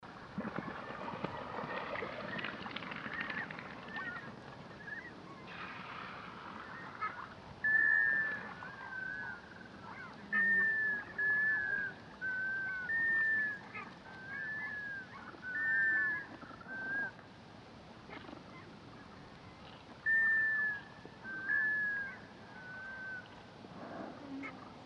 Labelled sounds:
Black Scoter (Melanitta americana)
- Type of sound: song
- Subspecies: americana
- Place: Chukotka, Krasnoye Lake, Russian Federation
- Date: 2006-06-21 00:00